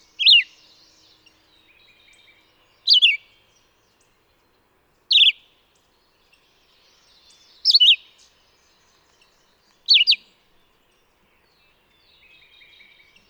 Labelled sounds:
Red-eyed Vireo (Vireo olivaceus)
- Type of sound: song